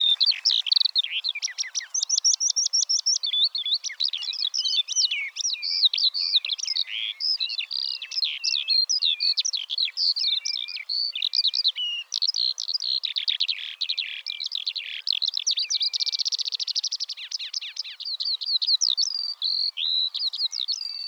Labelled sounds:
Eurasian Skylark (Alauda arvensis)
- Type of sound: song
- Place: Arrondissement des Sables-d'Olonne (near Beauvoir-sur-Mer), Vendée, Pays de la Loire, Lim21-23, Les Chaumes, France
- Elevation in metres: 0
- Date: 2021-04-05 19:08